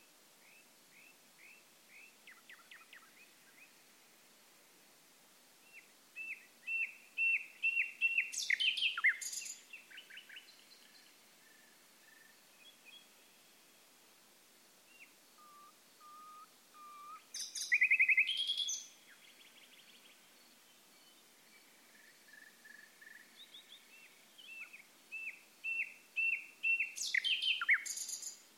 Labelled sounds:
Common Nightingale (Luscinia megarhynchos)
- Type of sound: song